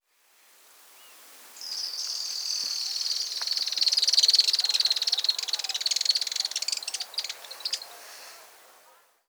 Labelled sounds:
Dusky-tailed Canastero (Pseudasthenes humicola)
- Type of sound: call, song
- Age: adult
- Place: Cerro La Campana - Santa Cecilia, Chile
- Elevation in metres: 360
- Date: 2024-01-21 19:30
- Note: ZOOM0001_Tr1 - Canastero Chileno 5.wav